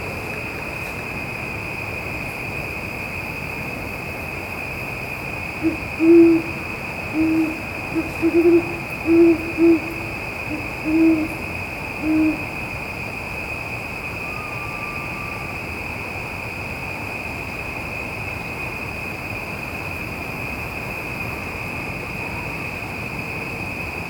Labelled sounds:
Great Horned Owl (Bubo virginianus)
- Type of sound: call
- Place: Glendale, Milwaukee County, Wisconsin, United States
- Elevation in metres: 190
- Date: 2019-09-01 21:00